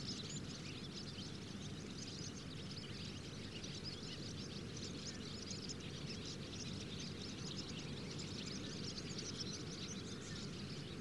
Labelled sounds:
Barn Swallow (Hirundo rustica)
- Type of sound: call